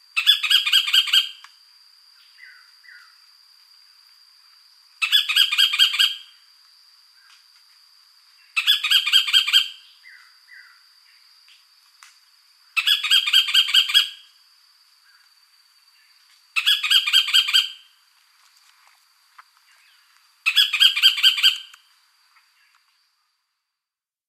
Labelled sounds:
White-eyed Foliage-gleaner (Automolus leucophthalmus)
- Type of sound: call